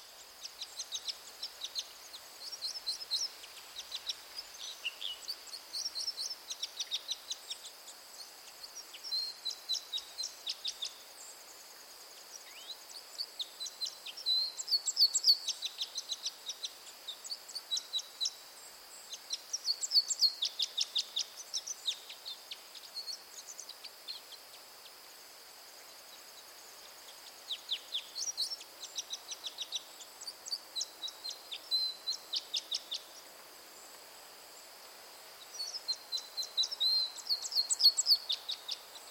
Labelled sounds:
Red Crossbill (Loxia curvirostra)